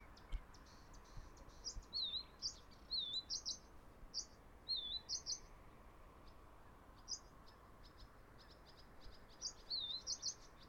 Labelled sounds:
Blyth's Reed Warbler (Acrocephalus dumetorum)
- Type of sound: song
- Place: Uppsala, Uppsala, Uppsala län, Sweden
- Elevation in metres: 10
- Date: 2020-06-15 23:30